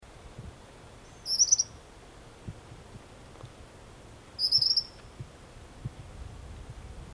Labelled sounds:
Tropical Kingbird (Tyrannus melancholicus)
- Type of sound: song
- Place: Mucugê, Brazil
- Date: 2005-12-18 9:00